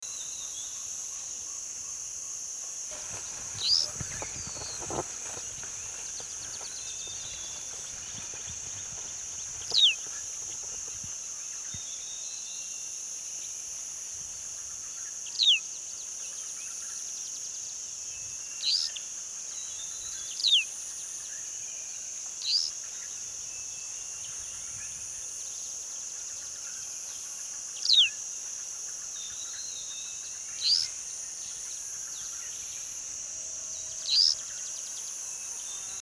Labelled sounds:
Plain-backed Pipit (Anthus leucophrys)
- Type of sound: song
- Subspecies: zenkeri
- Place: Kakamega National Park, Kakamega, Kenya
- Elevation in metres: 1600
- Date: 2020-02-29 09:30